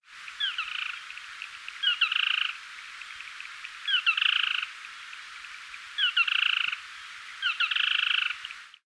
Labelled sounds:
Tschudi's Tapaculo (Scytalopus acutirostris)